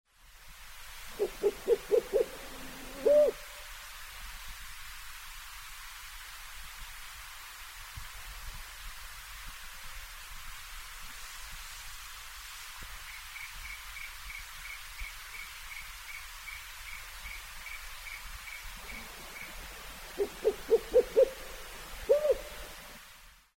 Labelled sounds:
Rufous-banded Owl (Strix albitarsis)
- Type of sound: song
- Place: Bogota, Quebrada la Vieja, Colombia
- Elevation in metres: 2900
- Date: 2002-10-10 04:30